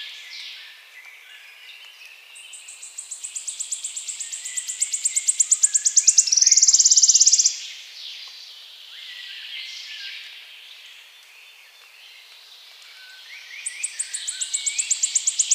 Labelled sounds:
Wood Warbler (Phylloscopus sibilatrix)
- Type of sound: song